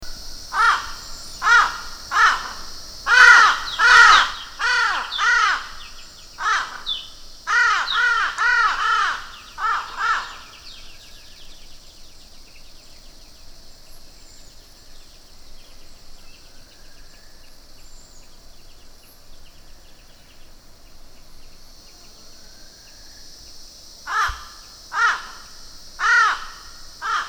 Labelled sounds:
White-billed Crow (Corvus woodfordi)
- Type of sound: call
- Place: Isabel Island - 500m sw of Tiratonga village, Solomon Islands
- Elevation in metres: 500
- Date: 2015-09-22 08:07